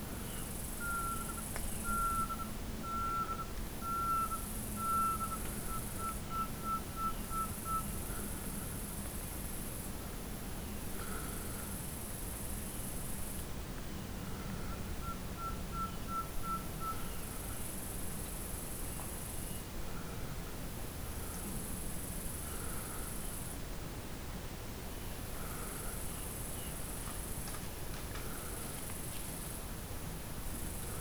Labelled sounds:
Andean Pygmy Owl (Glaucidium jardinii)
- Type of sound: song
- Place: Calacali (near Quito), Metropolitan District of Quito, Pichincha, Ecuador
- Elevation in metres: 2600
- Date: 2023-02-14 14:00